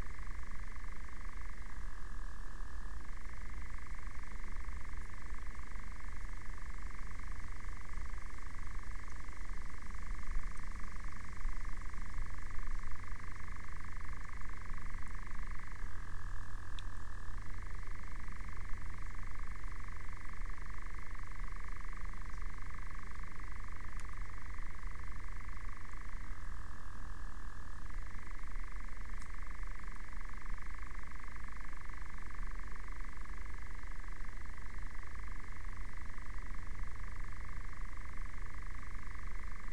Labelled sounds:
European Nightjar (Caprimulgus europaeus)
- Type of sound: song